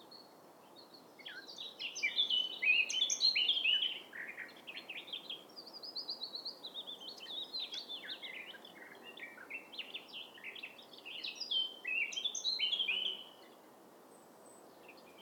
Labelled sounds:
Eurasian Blackcap (Sylvia atricapilla)
- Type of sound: song